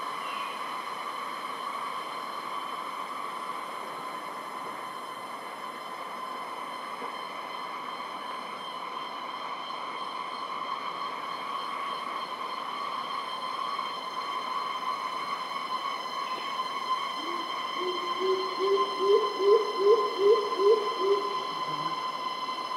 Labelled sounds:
Superb Fruit Dove (Ptilinopus superbus)
- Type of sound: song